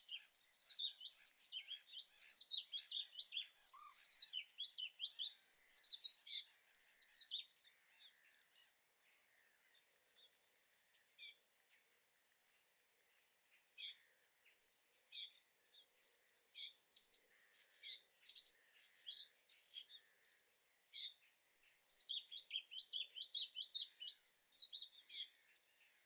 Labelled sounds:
Bluethroat (Luscinia svecica)
- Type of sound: song